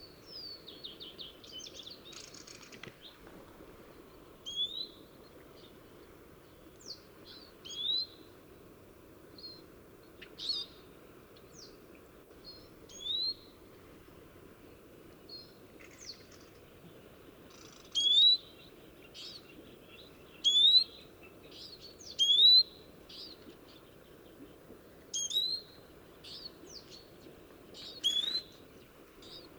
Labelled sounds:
Eurasian Siskin (Spinus spinus)